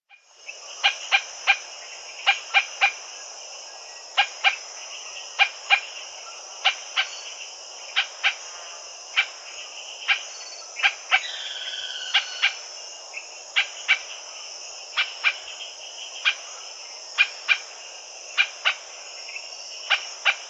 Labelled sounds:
Cabanis's Spinetail (Synallaxis cabanisi)
- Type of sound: song
- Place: Manu Amazonia Lodge, Cuzco, Peru
- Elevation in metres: 200
- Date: 2009-07-21 17:00
- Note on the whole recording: ID certainty 100%. (Archiv. tape 542 side A track 146 seq. A)